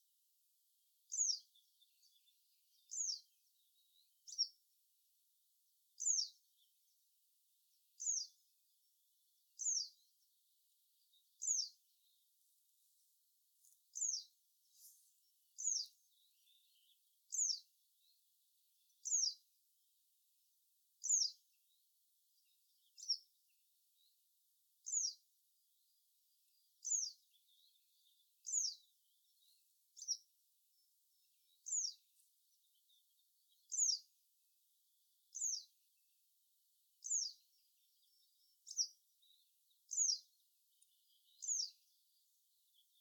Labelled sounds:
Western Yellow Wagtail (Motacilla flava)
- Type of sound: song
- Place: Saint-Hilaire-la-Treille, Haute-Vienne, Nouvelle-Aquitaine, France
- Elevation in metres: 320
- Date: 2019-05-10 06:34